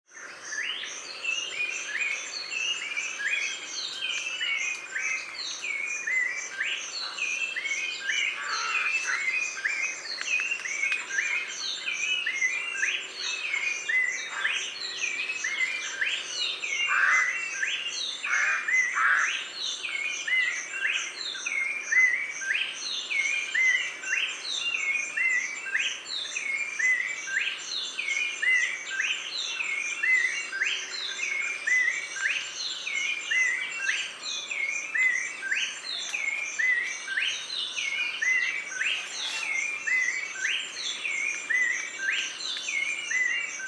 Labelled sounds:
Oriole Warbler (Hypergerus atriceps)
- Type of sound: song
- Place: Abuko Nature Reserve, Gambia
- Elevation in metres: 10
- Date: 2018-06-19 07:30